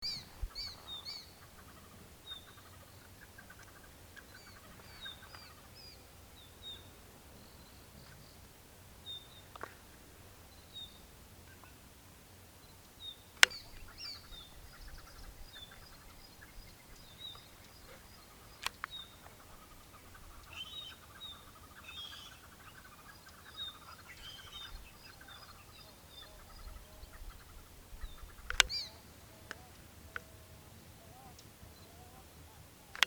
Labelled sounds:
Shikra (Accipiter badius)
- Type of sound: call
- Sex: female
- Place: Tanomah, Tanomah, Aseer Province, Saudi Arabia
- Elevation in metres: 2200
- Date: 2020-07-29 09:30